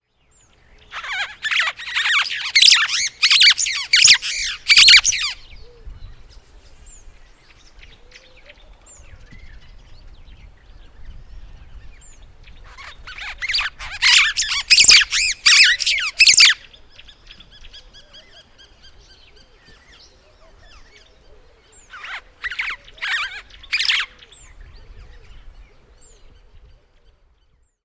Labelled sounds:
White-browed Sparrow-Weaver (Plocepasser mahali)
- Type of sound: alarm call, call
- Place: Wabe Shabelle Hotel, Langano, Ethiopia
- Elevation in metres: 1600
- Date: 2019-04-01 11:00
- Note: Bird close on a low branch, in tree with several nests. Loud agitated calls when another bird flew in